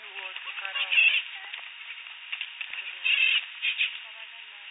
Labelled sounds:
Magellanic Woodpecker (Campephilus magellanicus)
- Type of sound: call
- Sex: female
- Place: Lago Argentino, Santa Cruz, Argentina
- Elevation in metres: 280
- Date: 2005-07-29 11:00
- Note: Nikon Coolpix 4500